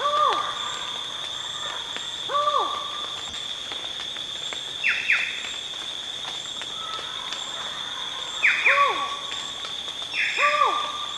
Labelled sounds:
Collared Forest Falcon (Micrastur semitorquatus)
- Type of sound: call